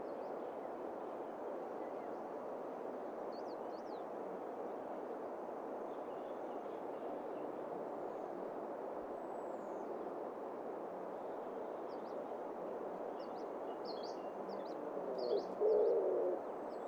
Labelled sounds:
Common Wood Pigeon (Columba palumbus)
- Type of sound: song